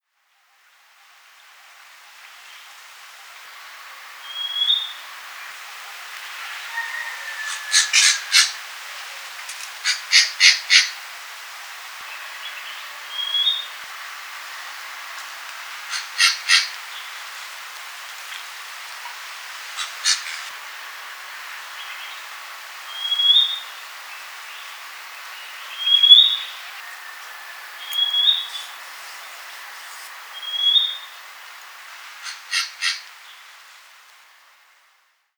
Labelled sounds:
White-crowned Robin-Chat (Cossypha albicapillus)
- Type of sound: alarm call, call
- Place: Bissau, Bissau, Guinea-Bissau
- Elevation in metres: 30
- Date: 2020-01-14 07:32